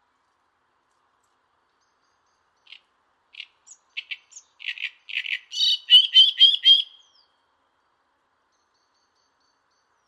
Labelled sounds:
Great Reed Warbler (Acrocephalus arundinaceus)
- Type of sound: song